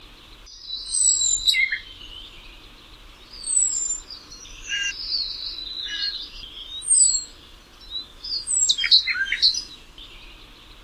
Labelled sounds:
Eurasian Blackcap (Sylvia atricapilla)
- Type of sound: alarm call
- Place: Tikkamäki, Muurame, Central Finland, Finland
- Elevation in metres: 140
- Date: 2007-05-19 07:00